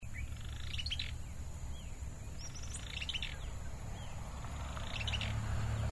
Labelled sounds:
Tawny-crowned Pygmy Tyrant (Euscarthmus meloryphus)
- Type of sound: song
- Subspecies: paulus
- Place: Coello Road, Tolima department, Colombia
- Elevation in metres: 400
- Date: 2012-03-17 17:00